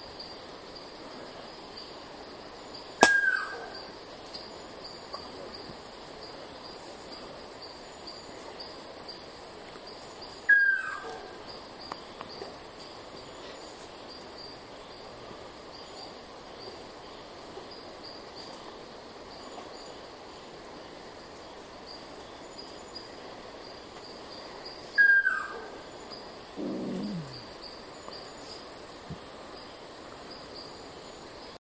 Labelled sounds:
Red-breasted Coua (Coua serriana)
- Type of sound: call